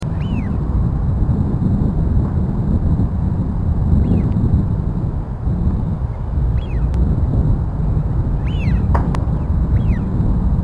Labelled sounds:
Eurasian Wigeon (Mareca penelope)
- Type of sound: call
- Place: Rainham Marshes RSPB reserve, Essex, England, United Kingdom
- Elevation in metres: 0
- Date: 2019-11-30 14:00
- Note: Several birds calling from the River Thames. I have edited out some of what sound like shotguns being fired from across the river